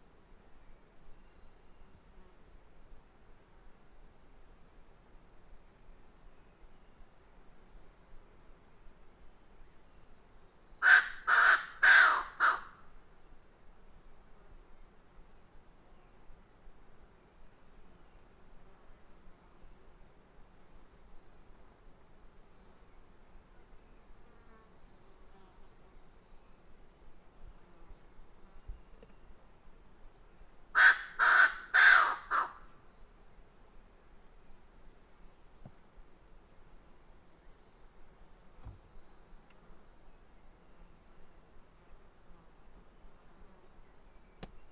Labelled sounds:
Koklass Pheasant (Pucrasia macrolopha)
- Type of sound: song